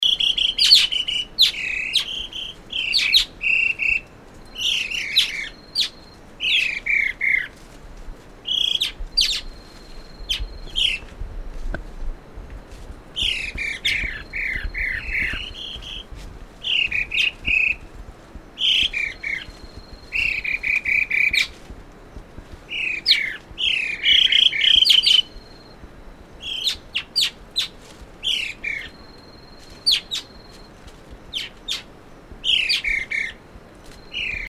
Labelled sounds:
Rufous-necked Laughingthrush (Pterorhinus ruficollis)
- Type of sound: call, song
- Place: Samkhara, Sarpang, Bhutan
- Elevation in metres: 1900
- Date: 2019-11-01 09:00